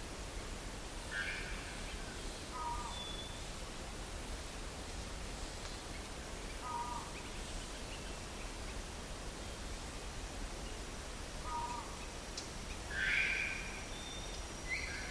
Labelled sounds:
Broad-billed Motmot (Electron platyrhynchum)
- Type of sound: song